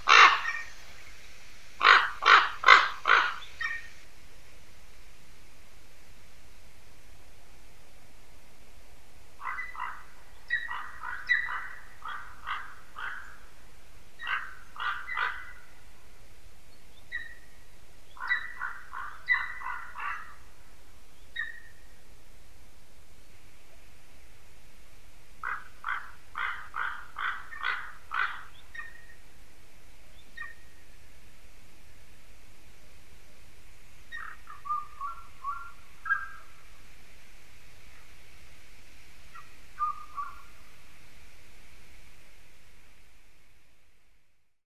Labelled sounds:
Golden Eagle (Aquila chrysaetos)
- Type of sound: call